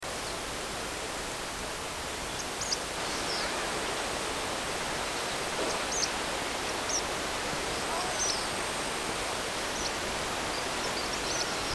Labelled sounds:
Madagascar Mannikin (Lepidopygia nana)
- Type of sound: call
- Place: Ranomafana National Park, Madagascar
- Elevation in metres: 1200
- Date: 1993-10-23
- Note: Previously published on AVoCet as AV10344. Certainty: 100%. ID determined by: seen. GPS: Google Earth